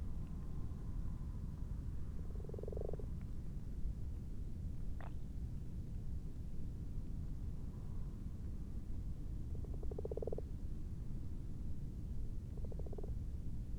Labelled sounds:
Common Frog (Rana temporaria)
- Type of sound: advertisement call